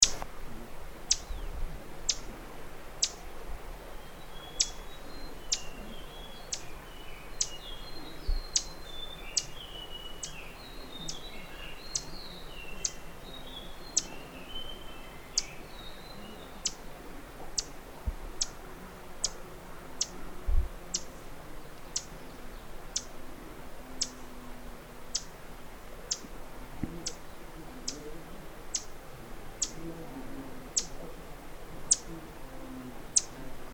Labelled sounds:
Scaly-breasted Cupwing (Pnoepyga albiventer)
- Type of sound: song
- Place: Bhulkan Chamoli, India
- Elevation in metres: 2750
- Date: 2016-04-06 17:00